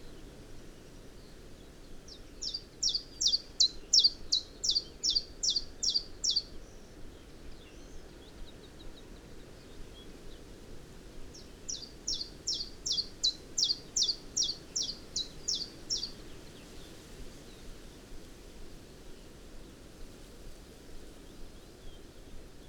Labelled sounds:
Common Chiffchaff (Phylloscopus collybita)
- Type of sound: song